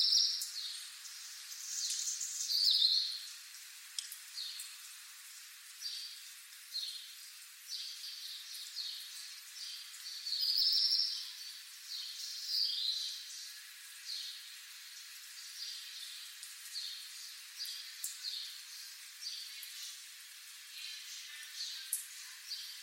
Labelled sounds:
Black Redstart (Phoenicurus ochruros)
- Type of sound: song